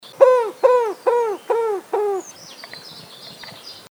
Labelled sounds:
Red-capped Coua (Coua ruficeps)
- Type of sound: song
- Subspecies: olivaceiceps
- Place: Berenty Private Reserve, spiny forest, Madagascar
- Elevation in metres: 120
- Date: 2012-11-06